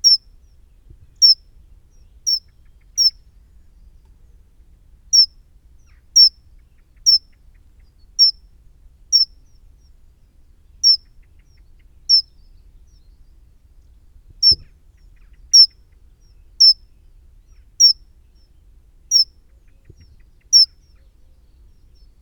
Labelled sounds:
Dunnock (Prunella modularis)
- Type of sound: call